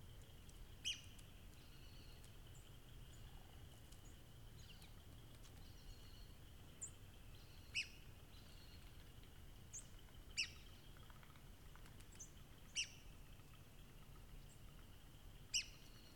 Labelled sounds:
Red-cockaded Woodpecker (Leuconotopicus borealis)
- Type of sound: call